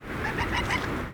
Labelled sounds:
Eurasian Whimbrel (Numenius phaeopus)
- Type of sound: aberrant, alarm call
- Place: Vila Nova de Cacela, Vila Real de Santo António, Faro, Portugal
- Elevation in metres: 0
- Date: 2019-12-07 16:17